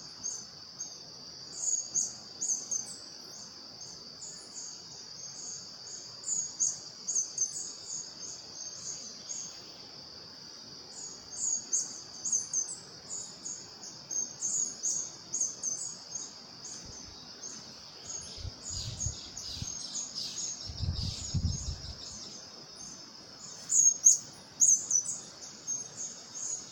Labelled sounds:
Rufous-tailed Hummingbird (Amazilia tzacatl)
- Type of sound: dawn song